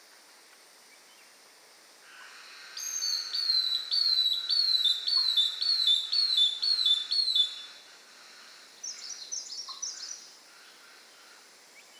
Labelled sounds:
Long-tailed Broadbill (Psarisomus dalhousiae)
- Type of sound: song
- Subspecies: dalhousiae
- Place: Doi Suthep-Pui NP, Thailand
- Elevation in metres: 1570
- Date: 2019-05-05 13:17